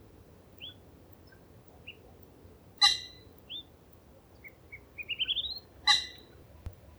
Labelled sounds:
Yellow-browed Tyrant (Satrapa icterophrys)
- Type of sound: song
- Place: Rio João Mendes, Niterói, Rio de Janeiro, Brazil
- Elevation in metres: 0
- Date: 2022-05-28 09:35